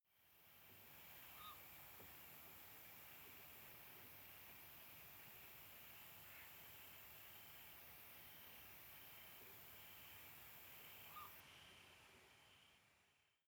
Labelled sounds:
Eurasian Bittern (Botaurus stellaris)
- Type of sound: flight call
- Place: Área Metropolitana de Sevilla (near Isla Mayor), Sevilla, Andalucía, Spain
- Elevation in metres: 0
- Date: 2018-08-04 05:00